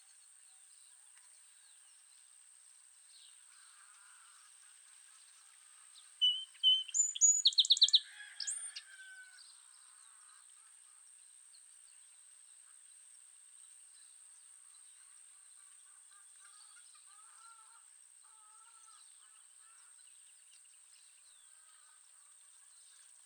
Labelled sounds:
Song Sparrow (Melospiza melodia)
- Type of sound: song